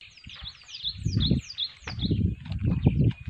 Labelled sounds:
Somali Bunting (Emberiza poliopleura)
- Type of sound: song
- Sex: male
- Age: adult
- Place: Mererani, Kudu hills, Arusha Region, Tanzania
- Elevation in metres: 950
- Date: 2022-02-07 12:36